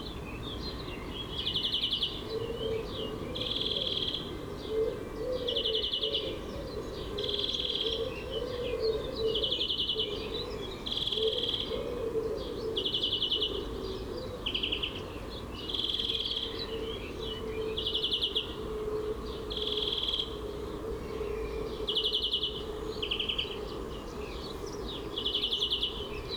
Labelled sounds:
European Greenfinch (Chloris chloris)
- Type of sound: song